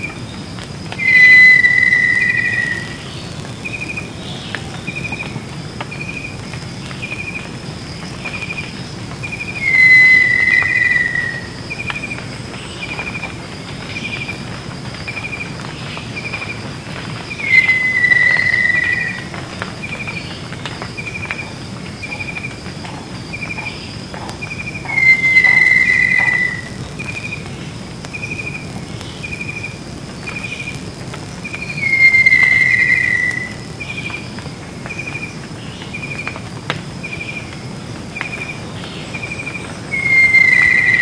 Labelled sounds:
Little Tinamou (Crypturellus soui)
- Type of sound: song